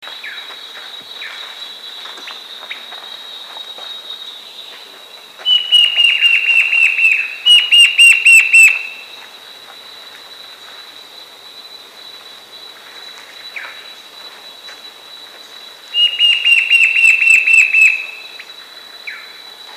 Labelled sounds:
Fringe-backed Fire-eye (Pyriglena atra)
- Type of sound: song
- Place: Estância, state of Sergipe, Brazil
- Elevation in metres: 40
- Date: 2010-02-04